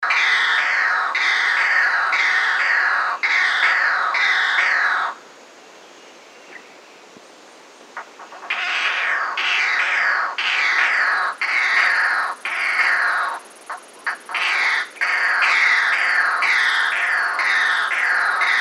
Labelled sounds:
Plain Bush-hen (Amaurornis olivacea)
- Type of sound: song
- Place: New Bataan, Compostela Valley, Davao Region, Philippines
- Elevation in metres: 700
- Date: 2020-02-14 16:00